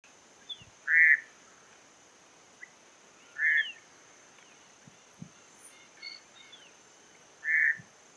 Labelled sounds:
Least Nighthawk (Chordeiles pusillus)
- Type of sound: song
- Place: Santa Rita do Novo Destino, Goiás, Chácara Jayrson, Brazil
- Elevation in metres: 500
- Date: 2017-11-24 18:07